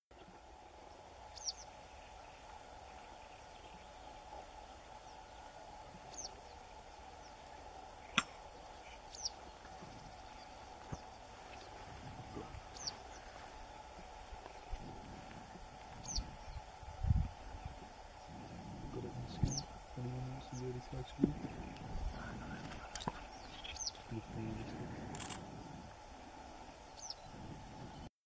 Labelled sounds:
Citrine Wagtail (Motacilla citreola)
- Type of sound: call
- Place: Gmina Goniądz, Mońki County, podlaskie, Poland
- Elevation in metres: 110
- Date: 2015-05-27 14:00